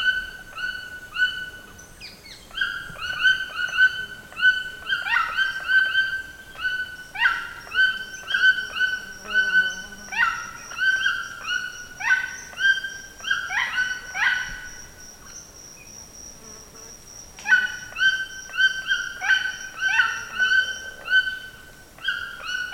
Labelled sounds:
White-throated Toucan (Ramphastos tucanus)
- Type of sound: song